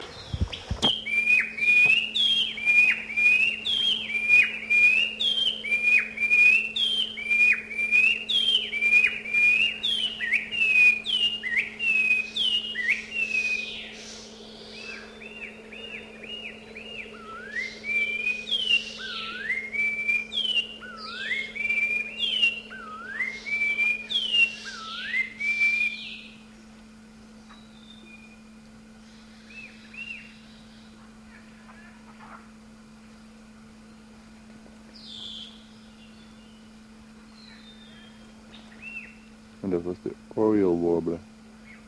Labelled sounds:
Oriole Warbler (Hypergerus atriceps)
- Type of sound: song
- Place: near Bertoua, Cameroon
- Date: 1999-02-09